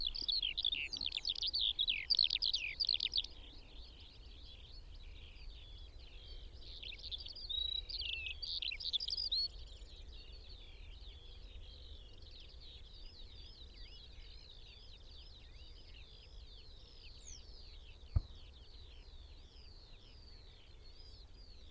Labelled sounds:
Eurasian Skylark (Alauda arvensis)
- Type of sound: song
- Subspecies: arvensis
- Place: Ryedale District (near West Lutton), North Yorkshire, England, United Kingdom
- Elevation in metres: 110
- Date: 2021-05-28 06:28